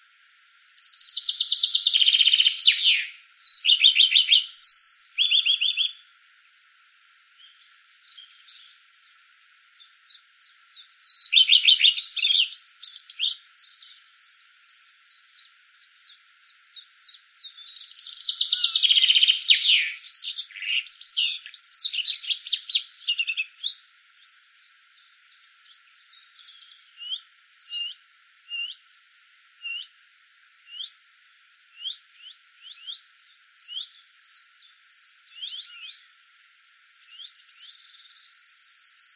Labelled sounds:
Common Redstart (Phoenicurus phoenicurus)